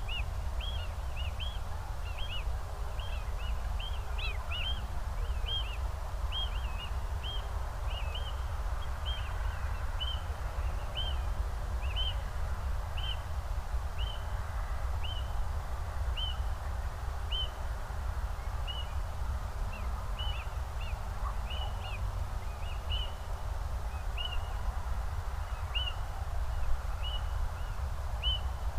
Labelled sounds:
Little Owl (Athene noctua)
- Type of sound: call